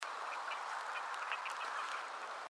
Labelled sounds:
Pygmy Cormorant (Microcarbo pygmaeus)
- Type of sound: call
- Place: Kizil Agash NP, Azerbaijan
- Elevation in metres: -30
- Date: 2022-03-04 10:00